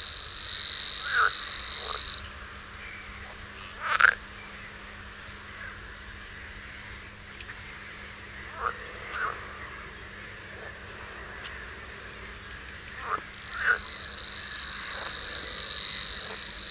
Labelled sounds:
Savi's Warbler (Locustella luscinioides)
- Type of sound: song